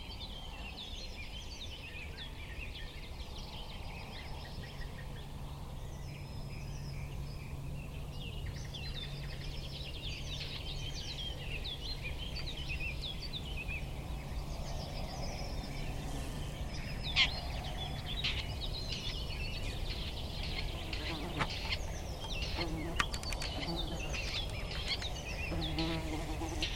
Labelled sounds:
Red-backed Shrike (Lanius collurio)